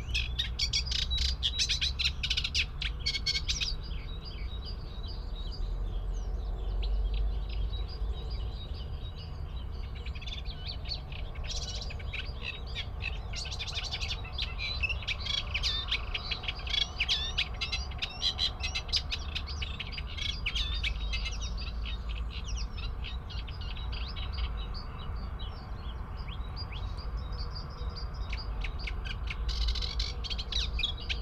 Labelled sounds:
Eurasian Reed Warbler (Acrocephalus scirpaceus)
- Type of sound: song